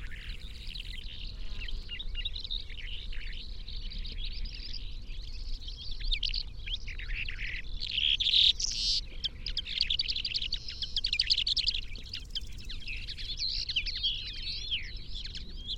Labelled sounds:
Calandra Lark (Melanocorypha calandra)